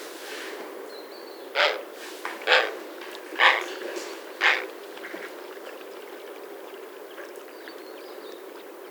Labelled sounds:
Grey Heron (Ardea cinerea)
- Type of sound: flight call
- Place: Grosseto, Provincia di Grosseto, Toscana, Italy
- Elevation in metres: 0
- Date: 2012-10-04 10:30